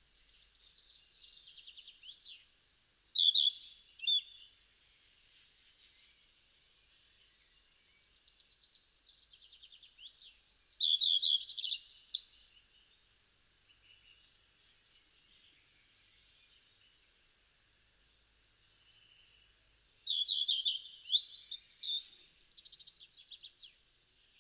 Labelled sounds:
Common Redstart (Phoenicurus phoenicurus)